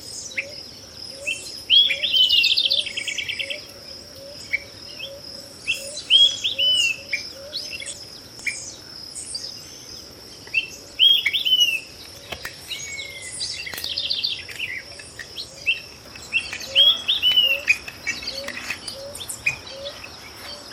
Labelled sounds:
Olive-sided Flycatcher (Contopus cooperi)
- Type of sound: song
- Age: adult
- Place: Goiânia Goiás, Haras Porto Novo., Brazil
- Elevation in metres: 850
- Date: 2020-03-12 6:58